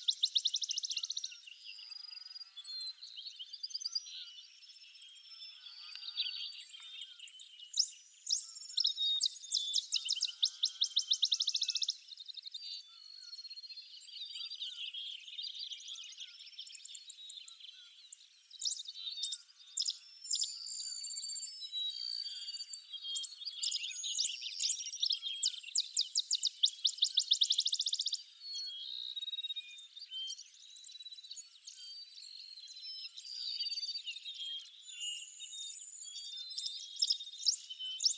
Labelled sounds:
Botteri's Sparrow (Peucaea botterii)
- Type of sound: dawn song